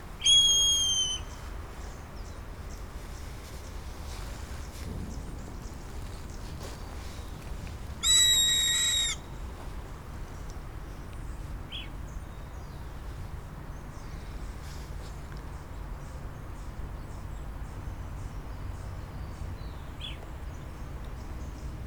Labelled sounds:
Harris's Hawk (Parabuteo unicinctus)
- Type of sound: call